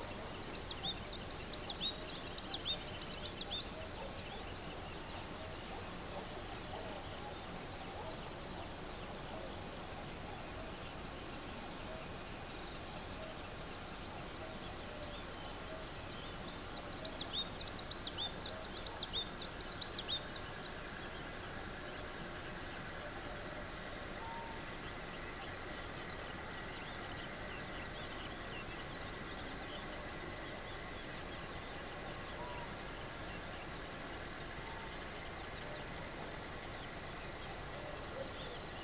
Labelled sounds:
Common Chiffchaff (Phylloscopus collybita)